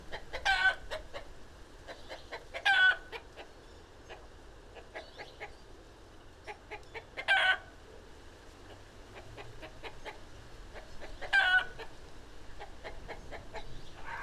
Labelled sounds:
Red Junglefowl (Gallus gallus)
- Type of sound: song
- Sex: male
- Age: adult
- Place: Oaxaca, San Augustin Etla, terreno de Golf, Mexico
- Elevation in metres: 1700
- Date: 2020-10-17 10:30
- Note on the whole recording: wildtronics mono amplified, tascam DR05 audacity normalized -10db, aufilter for low noise DOMESTIQUE